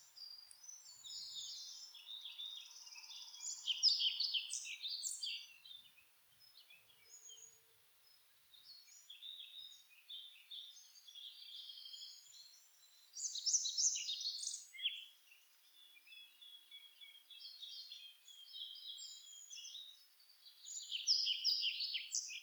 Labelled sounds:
European Pied Flycatcher (Ficedula hypoleuca)
- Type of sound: song